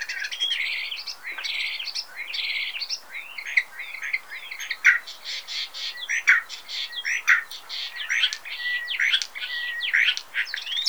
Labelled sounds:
Common Starling (Sturnus vulgaris)